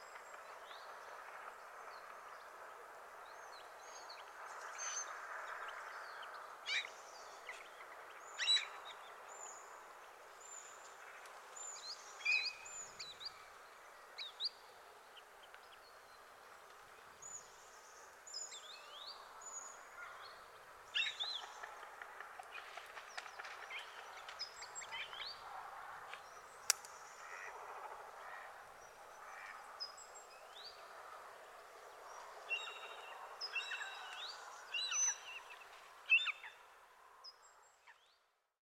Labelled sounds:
Western Marsh Harrier (Circus aeruginosus)